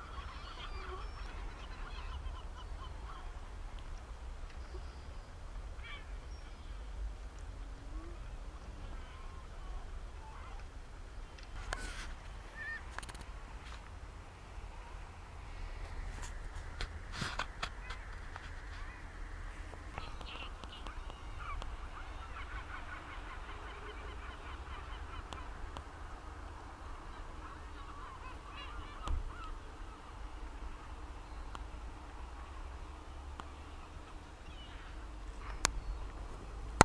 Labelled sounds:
Caspian Gull (Larus cachinnans)